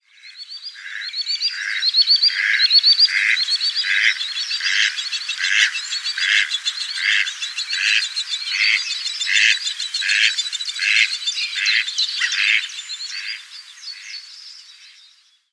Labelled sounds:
Mallard (Anas platyrhynchos)
- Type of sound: flight call
- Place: Hammervatnet, Levanger, Nord-Trøndelag, Norway
- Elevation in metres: 30
- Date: 2015-05-13 11:30
- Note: Two males flying